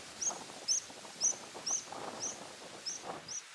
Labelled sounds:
Water Pipit (Anthus spinoletta)
- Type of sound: call, flight call
- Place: Arrondissement de Cherbourg (near Vicq-sur-Mer), Manche, Normandy, France
- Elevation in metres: 0
- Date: 2022-11-14 10:30